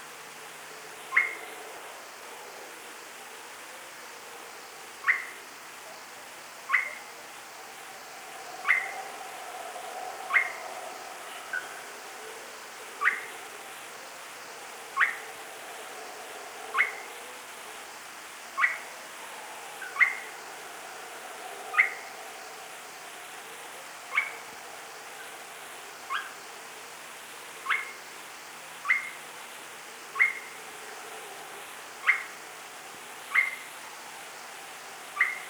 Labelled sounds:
Short-tailed Antthrush (Chamaeza campanisona)
- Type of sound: call
- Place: Praia do Abraão, Ilha Grande, Angra dos Reis, Rio de Janeiro, Brazil
- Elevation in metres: 720
- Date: 1997-06-11 9:50